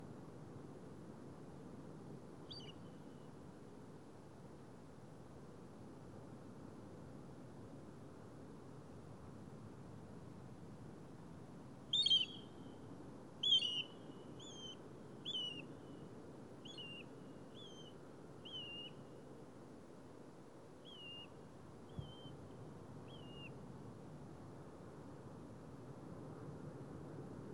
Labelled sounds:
Grey Plover (Pluvialis squatarola)
- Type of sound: call, nocturnal flight call, sandwich tern-like call
- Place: Ballyvoge, Cork, County Cork, Ireland
- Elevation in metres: 50
- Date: 2022-03-04 03:00